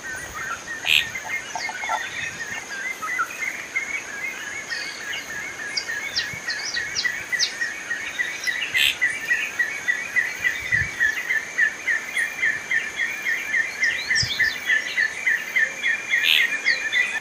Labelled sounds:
Black-tailed Tityra (Tityra cayana)
- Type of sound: call
- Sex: female
- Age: adult
- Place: Aparecida de Goiânia, Viveiro Madeira Real, Goiás, Brazil
- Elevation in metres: 750
- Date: 2022-03-26 10:05